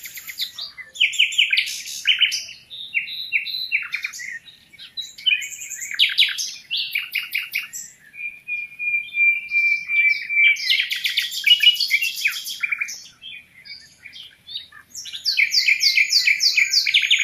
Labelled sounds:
Common Nightingale (Luscinia megarhynchos)
- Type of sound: song